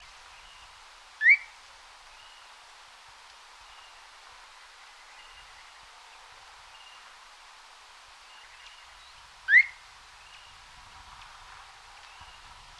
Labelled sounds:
Phainopepla (Phainopepla nitens)
- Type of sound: call
- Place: Anza-Borrego desert, CA, United States
- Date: 2007-02-20 06:45
- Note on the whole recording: ID certainty 100%. (Archiv. tape 500 side A track 445 seq. A)